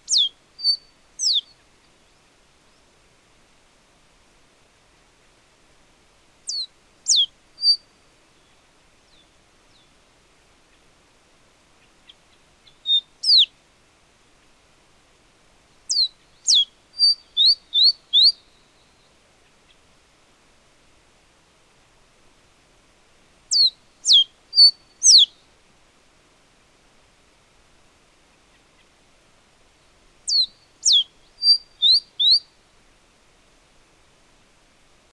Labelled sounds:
White-rimmed Brushfinch (Atlapetes leucopis)
- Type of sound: song